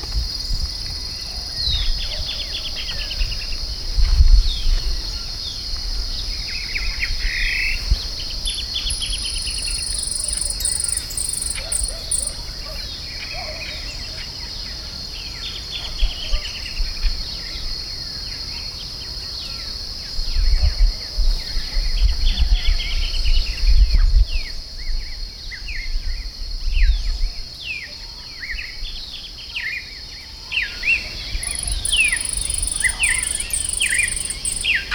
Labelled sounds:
Blue-grey Saltator (Saltator coerulescens)
- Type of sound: call